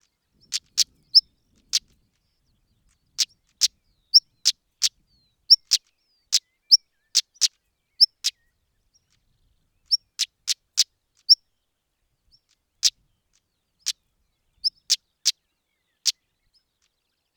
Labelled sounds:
European Stonechat (Saxicola rubicola)
- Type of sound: alarm call
- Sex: male
- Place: Northumberland, England, United Kingdom
- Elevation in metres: 280
- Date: 2006-06-04 10:30
- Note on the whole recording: alarm to recordist near fledged young (female alarm distant)